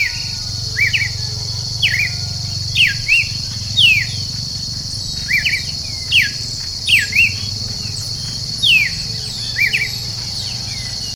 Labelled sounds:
Red-crested Cardinal (Paroaria coronata)
- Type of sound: song
- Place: Carlos Pellegrini, Corrientes, Argentina
- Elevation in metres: 70
- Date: 2017-03-30 08:00
- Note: Hubo un pequeño corte de la grabacion debido al viento There was a small cut of the recording due to the wind